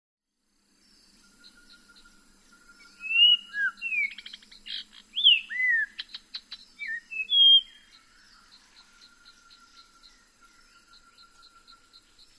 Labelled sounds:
Fire-crested Alethe (Alethe castanea)
- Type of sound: song
- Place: Budongo Eco lodge, Uganda
- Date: 2022-06-18 07:00
- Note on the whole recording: Long song